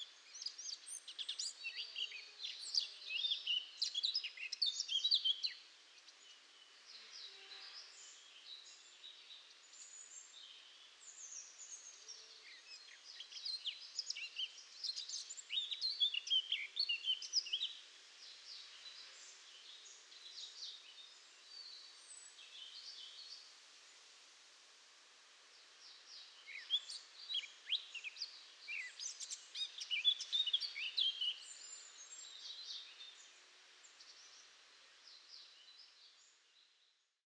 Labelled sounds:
Eurasian Blackcap (Sylvia atricapilla)
- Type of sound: song